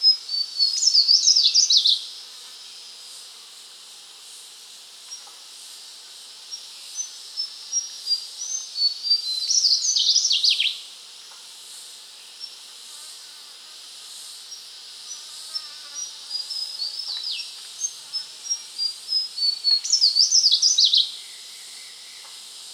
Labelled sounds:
Slaty-bellied Tesia (Tesia olivea)
- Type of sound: song